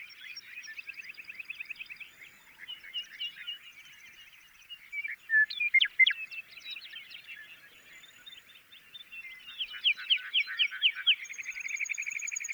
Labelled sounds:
Lark Bunting (Calamospiza melanocorys)
- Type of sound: song